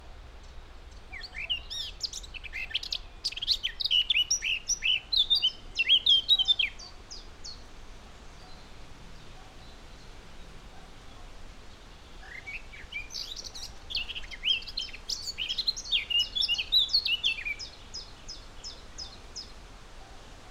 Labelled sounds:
Eurasian Blackcap (Sylvia atricapilla)
- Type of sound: song
- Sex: male
- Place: Bernissart, Hainaut, Wallonie, Belgium
- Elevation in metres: 30
- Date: 2020-05-29 10:00
- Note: same bird as XC573582 ? Windy, EM172 + ZOOM H5 (Sound Trap)